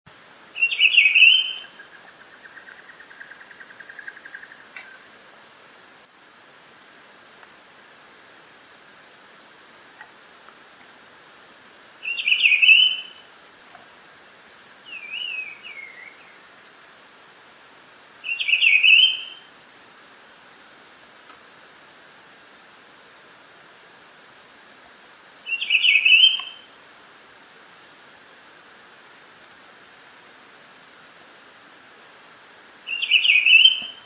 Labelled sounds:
Rufous-browed Peppershrike (Cyclarhis gujanensis)
- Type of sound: song
- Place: Sede campestre da ADUFG, Hidrolândia, Goiás, Brazil
- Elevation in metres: 750
- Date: 2017-08-03 10:34